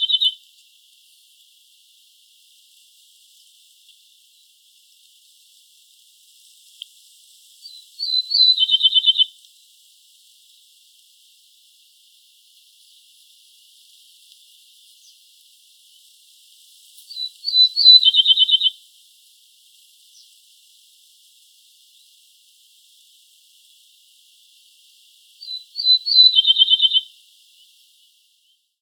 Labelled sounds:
Ortolan Bunting (Emberiza hortulana)
- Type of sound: song